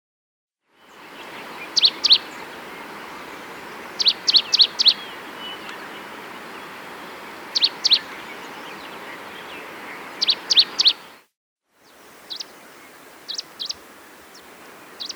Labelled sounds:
Rufescent Prinia (Prinia rufescens)
- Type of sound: song
- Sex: male
- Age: adult
- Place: Mangde Chu River bridge, near Wangdinong camp, Trongsa, Bhutan
- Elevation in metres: 700
- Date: 1994-05-07 11:00